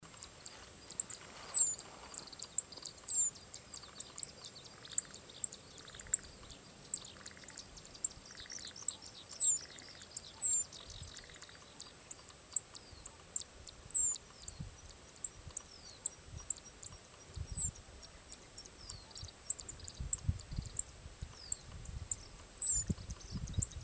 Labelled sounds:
Japanese Reed Bunting (Emberiza yessoensis)
- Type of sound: call
- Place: Aso, Kumamoto Prefecture, Japan
- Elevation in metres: 800
- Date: 2013-06-22 08:00